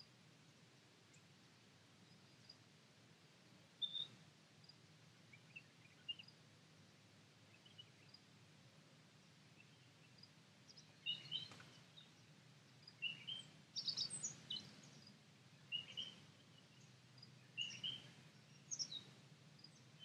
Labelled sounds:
European Robin (Erithacus rubecula)
- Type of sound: song